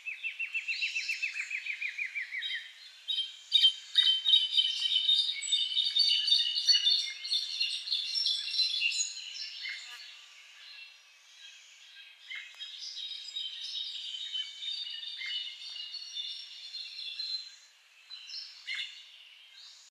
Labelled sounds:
Brown-backed Solitaire (Myadestes occidentalis)
- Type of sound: song